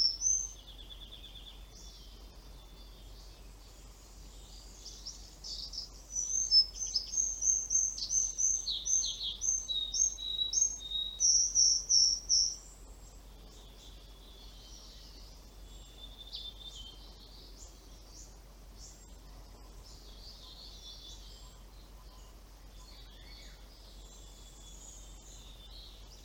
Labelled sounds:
White-gorgeted Flycatcher (Anthipes monileger)
- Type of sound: song